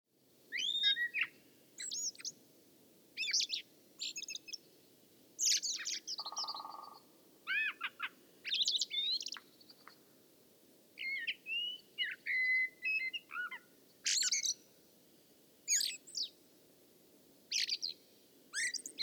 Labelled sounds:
Common Blackbird (Turdus merula)
- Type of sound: song
- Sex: male
- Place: Furnes, Hosbjor, county of Hedmark, Norway
- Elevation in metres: 420
- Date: 2013-04-09 08:00
- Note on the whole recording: An old friend has again arrived at Høsbjør - a tribute to Alicia